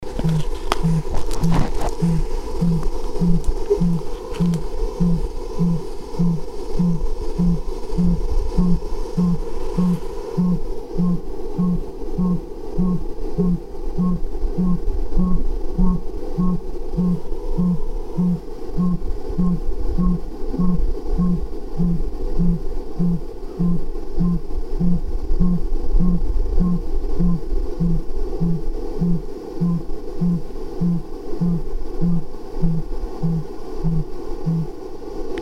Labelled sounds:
Blakiston's Fish Owl (Bubo blakistoni)
- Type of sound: song
- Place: Oketo-chō, Tokoro-gun, Hokkaidō, Japan
- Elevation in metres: 500
- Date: 2018-05-20 20:30
- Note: Same bird ? XC424476 In a forest pine near a stream